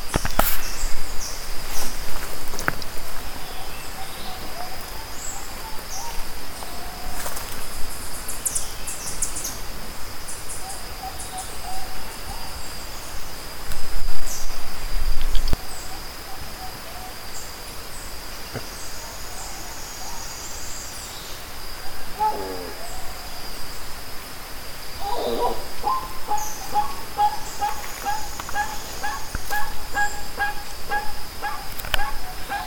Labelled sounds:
Crested Guan (Penelope purpurascens)
- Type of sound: call